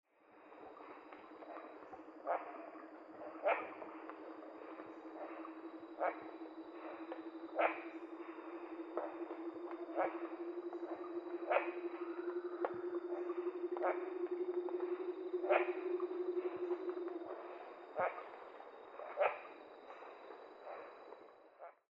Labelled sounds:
White-fronted Scops Owl (Otus sagittatus)
- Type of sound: song
- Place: Tambon Huai Mae Priang, Amphoe Kaeng Krachan, Chang Wat Phetchaburi, Thailand
- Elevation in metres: 380
- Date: 2016-02-17 06:00